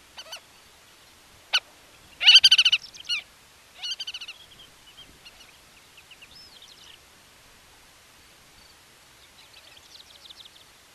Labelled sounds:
Collared Pratincole (Glareola pratincola)